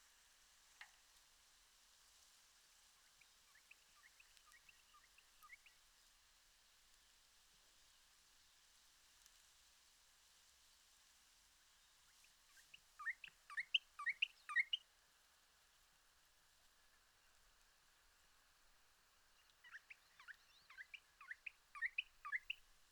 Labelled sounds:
Veracruz Wren (Campylorhynchus rufinucha)